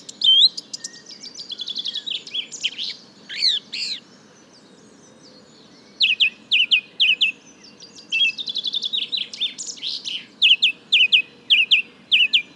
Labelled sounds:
Song Thrush (Turdus philomelos)
- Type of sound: song